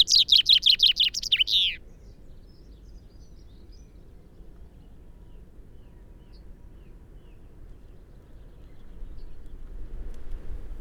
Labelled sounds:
Common Chaffinch (Fringilla coelebs)